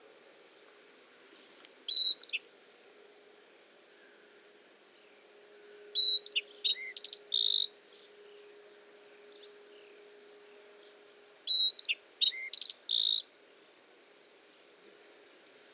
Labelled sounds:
Black-faced Bunting (Emberiza spodocephala)
- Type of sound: song
- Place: Kabansky District, Buryatia, Russian Federation
- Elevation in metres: 440
- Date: 2019-06-25 21:00